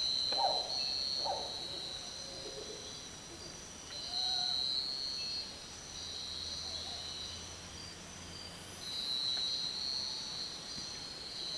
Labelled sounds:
Mottled Owl (Strix virgata)